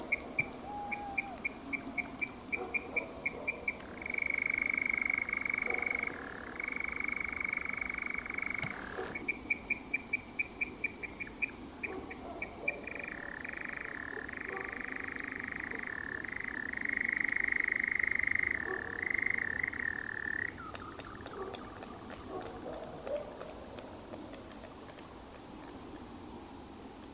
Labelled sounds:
European Nightjar (Caprimulgus europaeus)
- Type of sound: call, flight call, song
- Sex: male
- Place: Escautpont, Nord, Hauts-de-France, France
- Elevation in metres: 30
- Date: 2020-05-25 23:00
- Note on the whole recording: Un mâle chante, dérangé par un Chevreuil